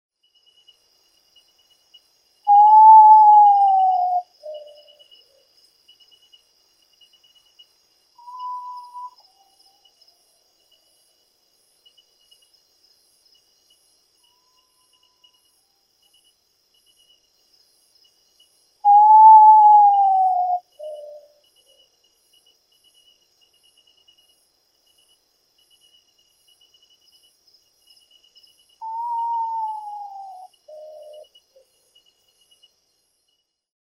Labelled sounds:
Common Potoo (Nyctibius griseus)
- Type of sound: song
- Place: Yacutinga Lodge, Andresito, Misiones, Argentina
- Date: 2003-03-18